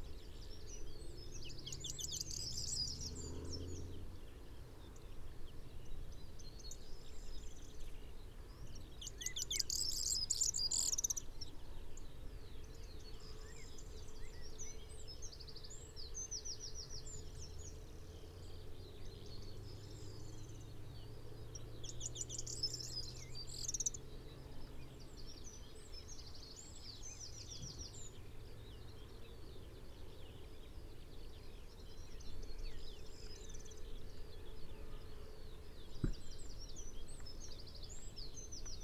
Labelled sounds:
Corn Bunting (Emberiza calandra)
- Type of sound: song